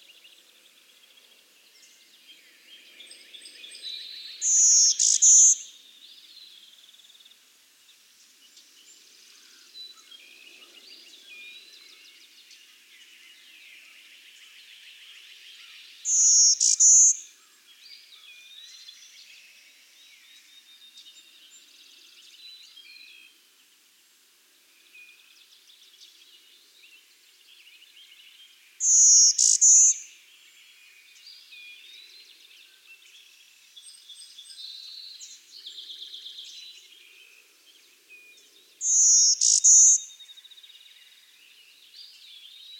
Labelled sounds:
Blue-winged Warbler (Vermivora cyanoptera)